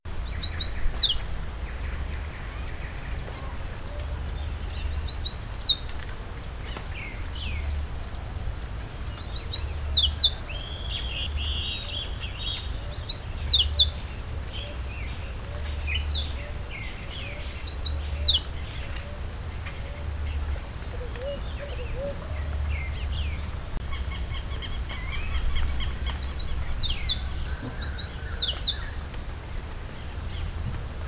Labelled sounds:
Yellow-bellied Seedeater (Sporophila nigricollis)
- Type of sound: song
- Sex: male
- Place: El Valle de Antón, Coclé Province, Panama
- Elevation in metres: 600
- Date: 2017-09-24 08:42
- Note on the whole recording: Male was perched on a utility wire. Chatter starting at 0:53 was by Thick-billed Euphonias. Recording was edited from six recordings to eliminate human noises, dogs, and roosters, and was normalized to -6 dB